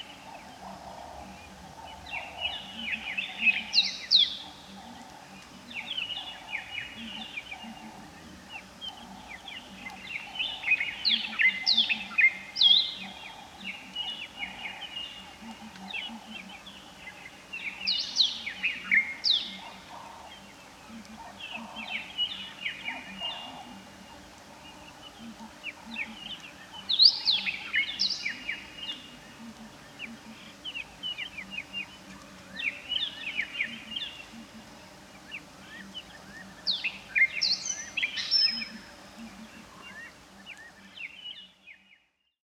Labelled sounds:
Groundscraper Thrush (Turdus litsitsirupa)
- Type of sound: song